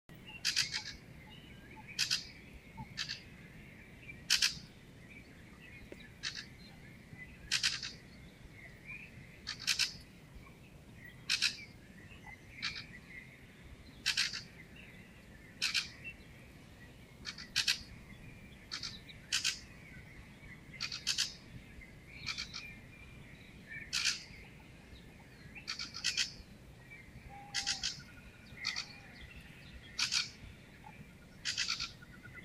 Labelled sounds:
Fieldfare (Turdus pilaris)
- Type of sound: call
- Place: Oder-Spree (near Storkow (Mark)), Brandenburg, Germany
- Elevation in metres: 30
- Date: 2015-04-15 05:25